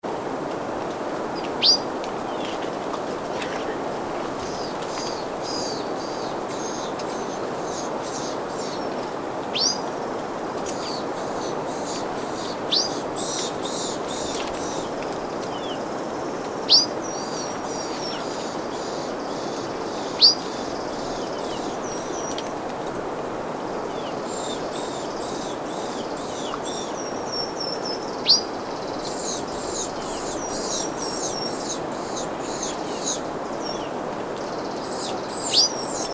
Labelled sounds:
Dark-rumped Rosefinch (Carpodacus edwardsii)
- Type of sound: call
- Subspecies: rubicundus
- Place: Namling, Bhutan
- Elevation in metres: 850
- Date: 2012-11-17 08:00
- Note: Two birds seen here up the embankment in mixed undergrowth. Apologize for the 'Phishing' from the guy next to me who was trying to get them to come in. They ended up flying off into a mix of Rhododendron and conifers down the valley a ways below our camp